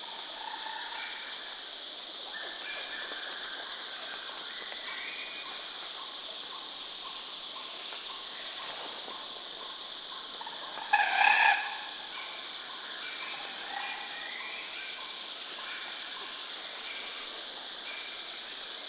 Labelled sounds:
African Broadbill (Smithornis capensis)
- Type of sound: display